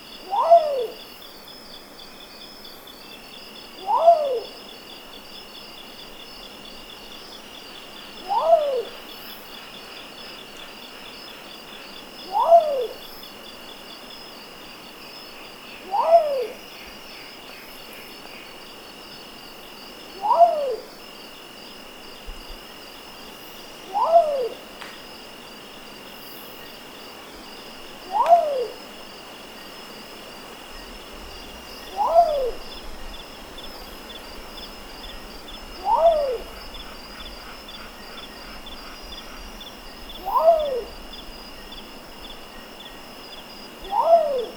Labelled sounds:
Long-tailed Potoo (Nyctibius aethereus)
- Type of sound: canto